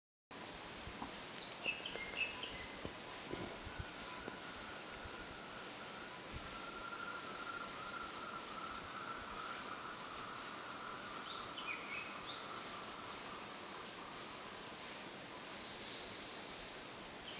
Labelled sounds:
Bronzed Drongo (Dicrurus aeneus)
- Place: Zhuoxi Township, Hualien County, Taiwan
- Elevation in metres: 1100
- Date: 2023-03-29 05:30